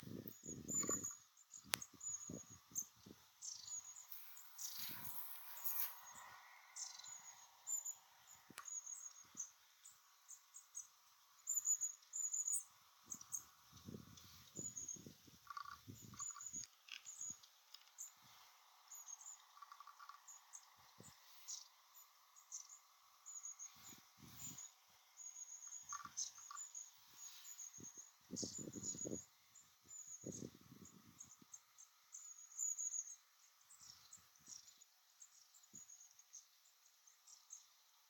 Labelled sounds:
Long-tailed Tit (Aegithalos caudatus)
- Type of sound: call
- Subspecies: caudatus
- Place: Rodersdorf, Dorneck, Solothurn, Switzerland
- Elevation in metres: 360
- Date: 2024-03-05 16:00
- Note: flock of 6 pure caudatus